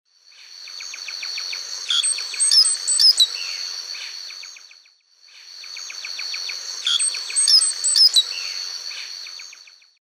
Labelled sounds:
Giant Cowbird (Molothrus oryzivorus)
- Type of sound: song
- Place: Sucumbíos: 'Sacha Lodge', n bank Río Napo, Ecuador
- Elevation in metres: 220